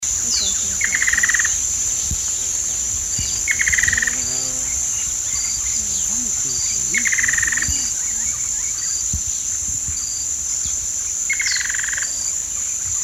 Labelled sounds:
Black-and-white Antbird (Myrmochanes hemileucus)
- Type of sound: song
- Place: Orellana: river island at Añangu, Ecuador
- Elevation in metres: 220
- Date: 1994-12-30